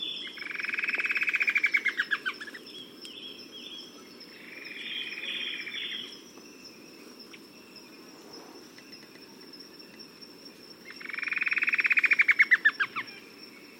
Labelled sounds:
Black-capped Antwren (Herpsilochmus atricapillus)
- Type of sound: song
- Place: Crato, Ceará, Brazil
- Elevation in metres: 950
- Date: 2017-03-05 09:30